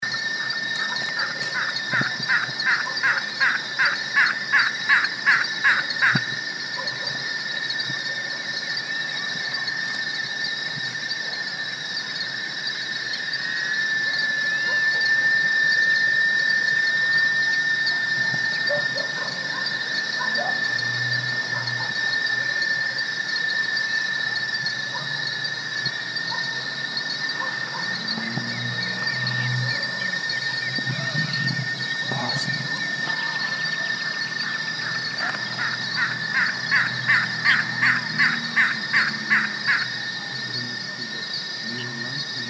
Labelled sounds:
Giant Snipe (Gallinago undulata)
- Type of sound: song
- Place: 'Snipe Spot', Cachoeiras de Macacu, RJ, Brazil
- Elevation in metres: 30
- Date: 2014-09-22 17:53
- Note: Song from bird in marsh in ag field. Signal amplified several dB and noise below 100 Hz filtered out